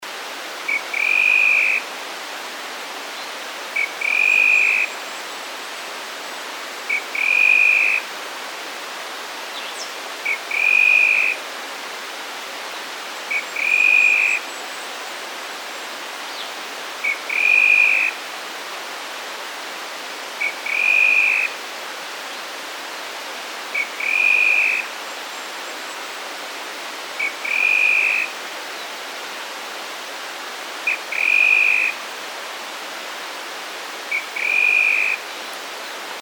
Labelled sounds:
Junin Antpitta (Grallaria obscura)
- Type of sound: song
- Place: Huancayo-Pariahuanca road near Chilifruta, Junín, Peru
- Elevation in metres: 3300
- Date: 2008-04-30 11:05